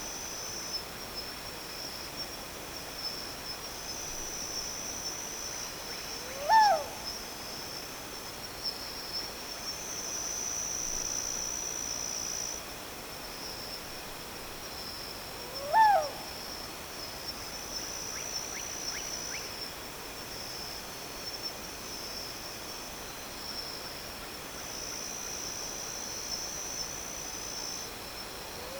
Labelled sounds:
White-browed Owl (Athene superciliaris)
- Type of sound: song